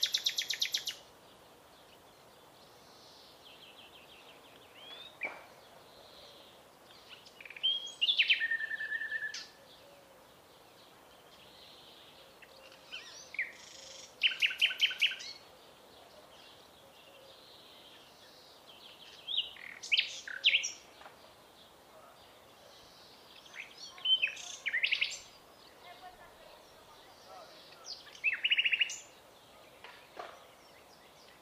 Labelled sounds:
Common Nightingale (Luscinia megarhynchos)
- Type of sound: song